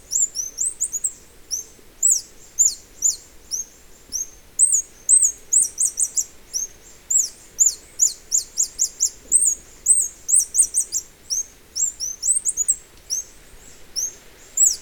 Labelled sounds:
Reddish Hermit (Phaethornis ruber)
- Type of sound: song